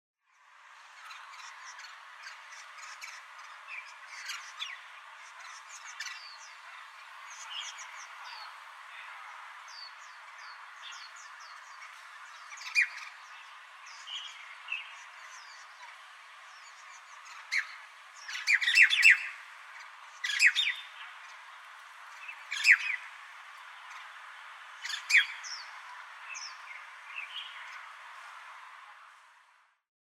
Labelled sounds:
Masked Laughingthrush (Pterorhinus perspicillatus)
- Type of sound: call
- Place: Music Beach, Xiamen, Fujian, China
- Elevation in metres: 0
- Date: 2020-08-03 18:00